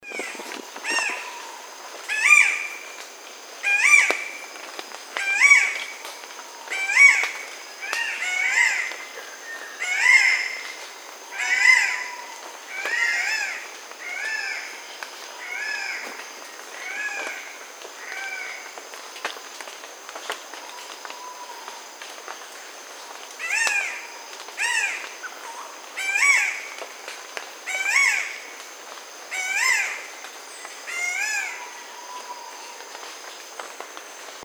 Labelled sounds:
Sombre Kingfisher (Todiramphus funebris)
- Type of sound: song
- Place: north of Weda Resort, Central Halmahera, North Maluku (approx location), Indonesia
- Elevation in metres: 120
- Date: 2014-08-24 06:38
- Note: One of the birds on XC193817